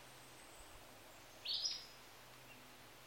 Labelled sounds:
Acadian Flycatcher (Empidonax virescens)
- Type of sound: song
- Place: Burrillville, Providence County, Rhode Island, United States
- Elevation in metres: 160
- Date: 2015-05-25 13:30
- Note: Recorded with Canon EOS Rebel T3i built-in mic. Filtered for noise and slightly amplified with Audacity. Habitat: Undisturbed streamside forest. Beech and hemlock were main trees in area. Behavior: Singing about 10 ft. up in Eastern Hemlock, directly above the stream. When it sang, it threw its head back as passerines often do. Gave song about once a minute. Conditions: moderate wind from south, partly sunny, 75 F. Afternoon